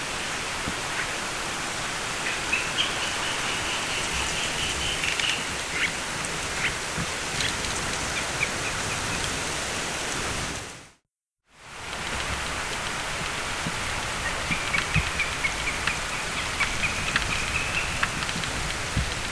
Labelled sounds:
Siberian Jay (Perisoreus infaustus)
- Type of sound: alarm call
- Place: Muddus, Gällivare, Norrbottens län, Sweden
- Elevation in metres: 380
- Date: 2017-04-05 14:00
- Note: Bird seen while making call identical to the predator like call in the recording. *Manually calculated